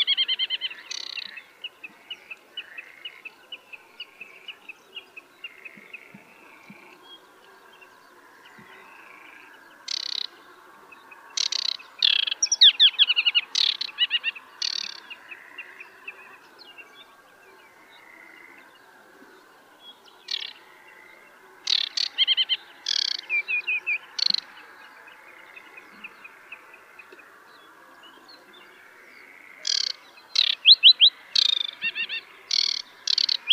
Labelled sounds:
Aquatic Warbler (Acrocephalus paludicola)
- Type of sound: song